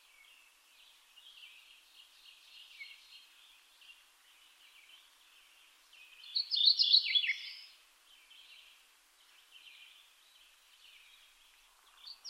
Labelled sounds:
Mourning Warbler (Geothlypis philadelphia)
- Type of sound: song